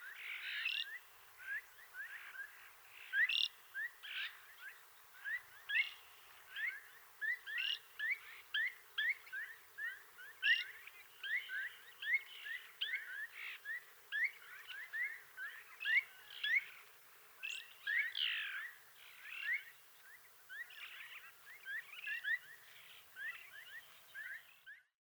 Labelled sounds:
Phainopepla (Phainopepla nitens)